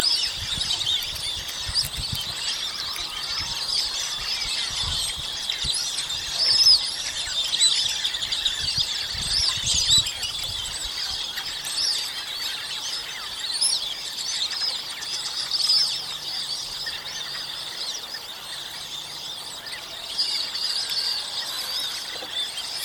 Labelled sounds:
Plumed Whistling Duck (Dendrocygna eytoni)
- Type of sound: call
- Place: Lake Galletly, UQ Gatton, Australia
- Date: 2009-05-10
- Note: large flocks (100s) on island